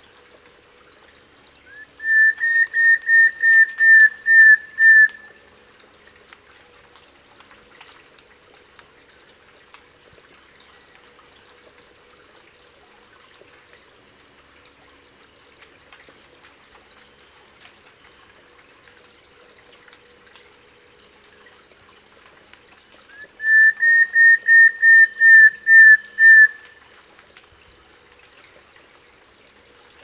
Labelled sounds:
Streak-chested Antpitta (Hylopezus perspicillatus)
- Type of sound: song